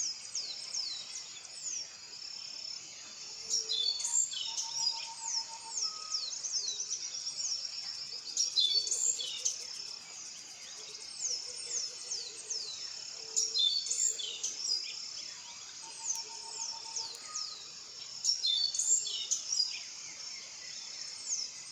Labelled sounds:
Orange-billed Nightingale-Thrush (Catharus aurantiirostris)
- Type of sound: song